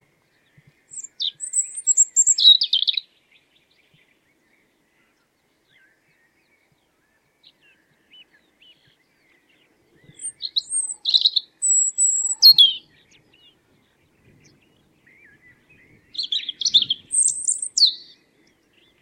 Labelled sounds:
European Robin (Erithacus rubecula)
- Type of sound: song
- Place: Gotland, Gotlands län, Sweden
- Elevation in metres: 25
- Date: 2015-04-06 13:00